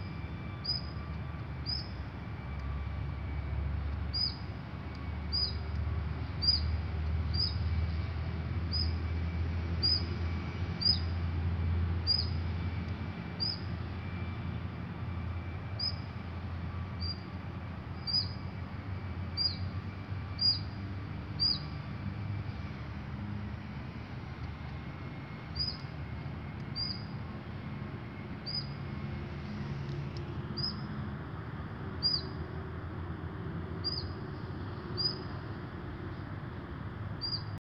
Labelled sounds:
Common Chiffchaff (Phylloscopus collybita)
- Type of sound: call